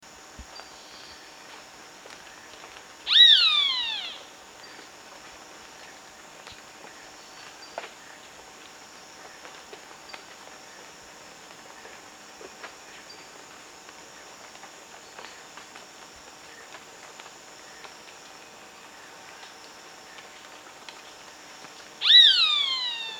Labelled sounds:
Roadside Hawk (Rupornis magnirostris)
- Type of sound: song
- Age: adult
- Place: PN Virua, Roraima, Brazil
- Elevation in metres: 60
- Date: 2021-10-12 06:30